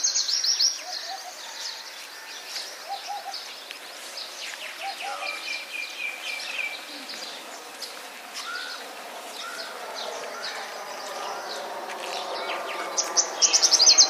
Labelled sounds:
Purple Sunbird (Cinnyris asiaticus)
- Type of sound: song